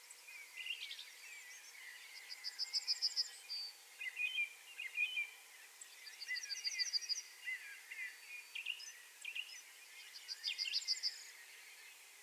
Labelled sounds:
Yellowhammer (Emberiza citrinella)
- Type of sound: song
- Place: Hov, Uppsala, Uppsala län, Sweden
- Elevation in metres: 30
- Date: 2023-05-06 03:40